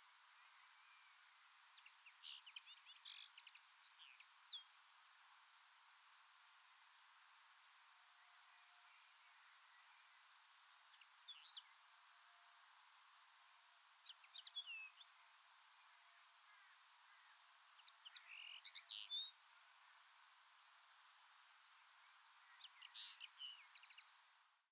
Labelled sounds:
Common Linnet (Linaria cannabina)
- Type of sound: song